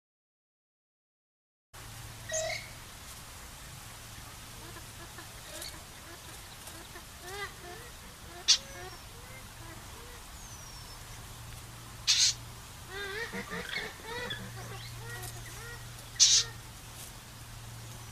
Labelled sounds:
Western Swamphen (Porphyrio porphyrio)
- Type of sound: call